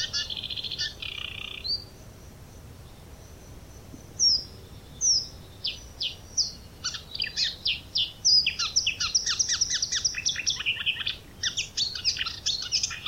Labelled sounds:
Marsh Warbler (Acrocephalus palustris)
- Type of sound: song